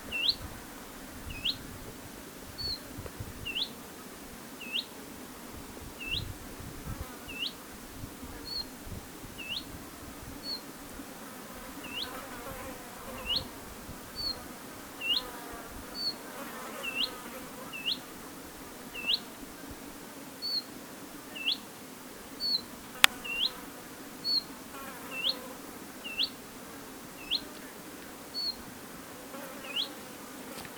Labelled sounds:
Common Chiffchaff (Phylloscopus collybita)
- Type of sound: call